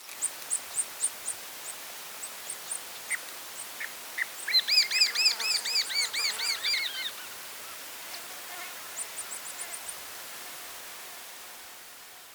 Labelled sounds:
Abyssinian Scimitarbill (Rhinopomastus minor)
- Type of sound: call
- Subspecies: minor
- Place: Qori Jabley area, Woqooyi Galbeed, Somaliland, Somalia
- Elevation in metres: 1100
- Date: 2014-04-04 14:30
- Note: First contact calls by 2-3 birds, then calling in flight; possibly same as XC172865. Coordinates approximate